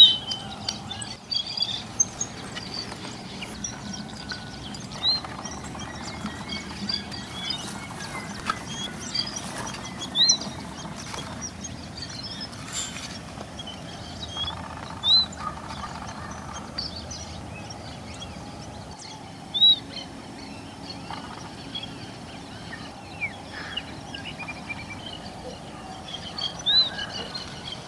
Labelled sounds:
Grey Monjita (Nengetus cinereus)
- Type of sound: alarm call
- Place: Santa Rita do Novo Destino, Goiás, Chácara Jayrson, Brazil
- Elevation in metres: 500
- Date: 2018-11-17 6:00